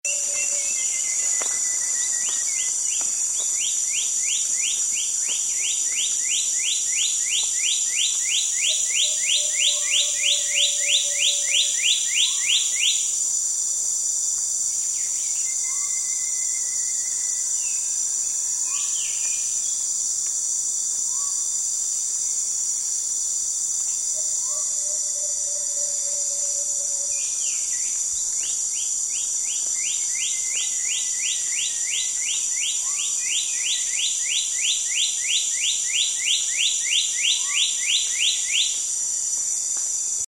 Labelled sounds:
Rufous Paradise Flycatcher (Terpsiphone cinnamomea)
- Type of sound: song
- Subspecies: cinnamomea
- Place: Mindanao: Bislig; PICOP, Philippines
- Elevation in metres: 100
- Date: 2010-04-18
- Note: Previously published on AVoCet as AV10865. Certainty: 100%. ID determined by: not specifically indicated; recordist normally sees birds recorded and indicates if any question. GPS: estimate from GPS